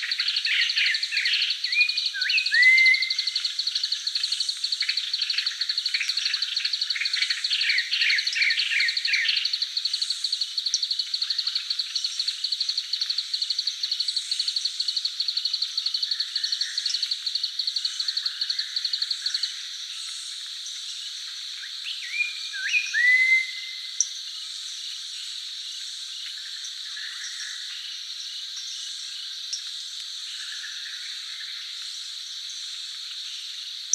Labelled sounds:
Tanzanian Illadopsis (Illadopsis distans)